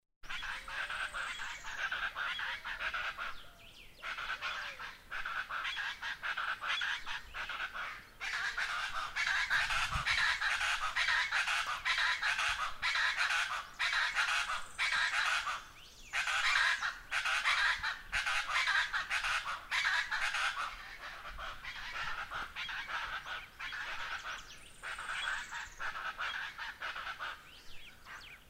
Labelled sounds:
Chaco Chachalaca (Ortalis canicollis)
- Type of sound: song
- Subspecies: canicollis
- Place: Palma Chueca, Rivadavia, Salta, Argentina
- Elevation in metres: 200
- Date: 2011-01-19 10:00